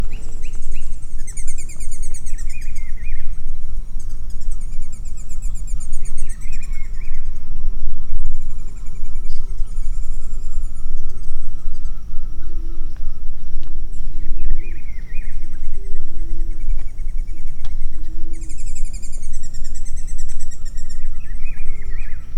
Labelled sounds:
Green-tailed Goldenthroat (Polytmus theresiae)
- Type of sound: song
- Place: c16 km W Guayara, Beni, BO, Bolivia
- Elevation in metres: 150
- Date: 2005-10-03 06:30
- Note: track T11. Habitat: Short stature dry forest. Weather: Hot, humid. Perch height: 5m. Distance to observer: 10m. Id-ed by: Sight. Sex of main vocalizer: ?. Number vocalizing: 1